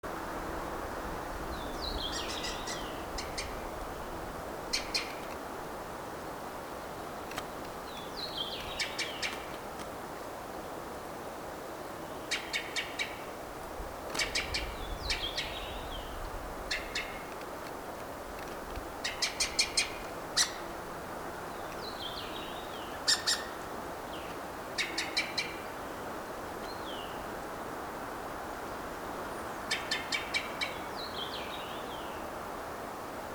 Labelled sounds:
Dusky Thrush (Turdus eunomus)
- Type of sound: call
- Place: Momskiy Natsional'nyy Ulus, Sakha Republic, Russian Federation
- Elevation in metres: 420
- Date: 2021-06-17 09:30